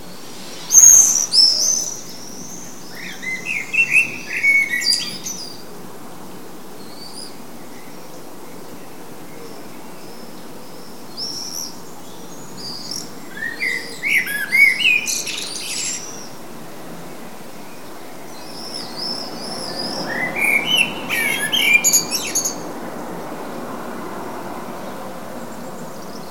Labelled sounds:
Common Blackbird (Turdus merula)
- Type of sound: song